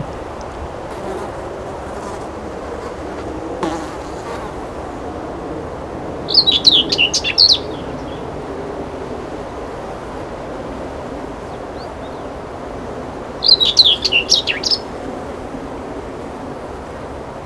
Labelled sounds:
Common Whitethroat (Curruca communis)
- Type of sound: song